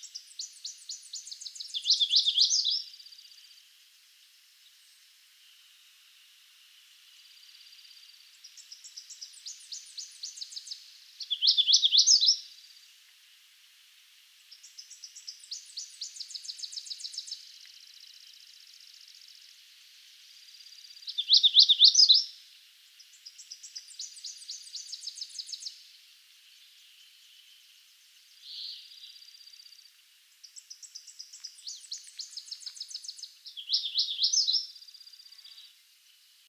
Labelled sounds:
Magnolia Warbler (Setophaga magnolia)
- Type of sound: song